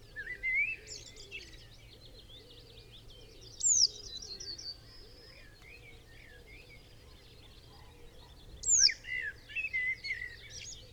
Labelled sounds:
Western Yellow Wagtail (Motacilla flava)